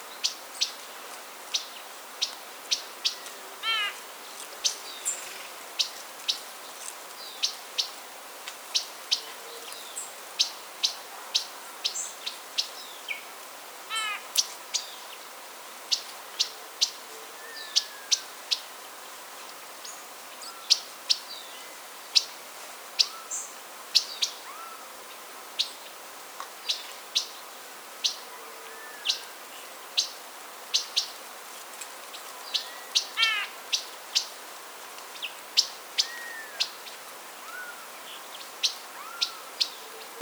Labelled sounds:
Red-breasted Chat (Granatellus venustus)
- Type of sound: call